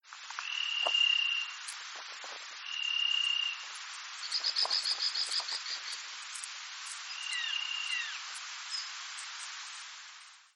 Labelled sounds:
Brubru (Nilaus afer)
- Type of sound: call
- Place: Cemetery near airport, Congo (Democratic Republic)
- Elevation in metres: 1300
- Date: 2018-06-30 08:30
- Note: Bird foraging about 3 m above ground in small grove of trees surrounded by miombo scrub. Recording filtered to remove wind noise, some voice over was cut out